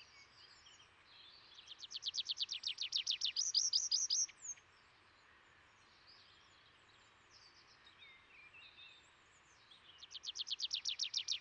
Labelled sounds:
Tree Pipit (Anthus trivialis)
- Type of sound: song